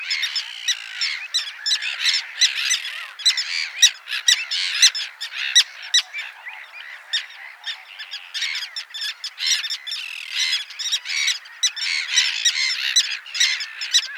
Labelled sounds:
Common Tern (Sterna hirundo)
- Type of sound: call, flight call
- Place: Lansargues, Hérault, Occitanie, France
- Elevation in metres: 0
- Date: 2017-06-11 06:30